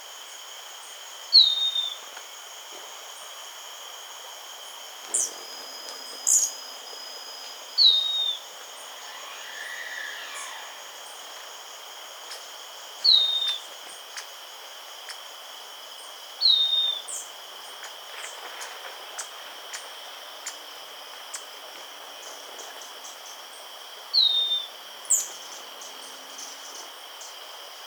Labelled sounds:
Golden-faced Tyrannulet (Zimmerius chrysops)
- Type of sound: call
- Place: RNA Arrierito Anqioqueño, Anorí, Antioquia, Colombia
- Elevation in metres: 1600
- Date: 2020-03-10 16:30